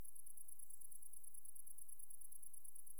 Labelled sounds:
Great Green Bush-cricket (Tettigonia viridissima)
- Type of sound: calling song
- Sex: male
- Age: adult
- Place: Sweden, Bastad Camping
- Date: 2018-07-17 22:52